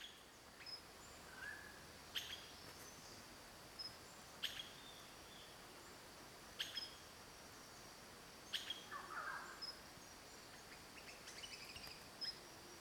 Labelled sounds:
Streaked Flycatcher (Myiodynastes maculatus)
- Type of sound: call, song
- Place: Porciúncula, Rio de Janeiro, Brazil
- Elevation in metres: 260
- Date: 2013-09-26 08:00
- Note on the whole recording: Recorded on a Atlantic Forest fragment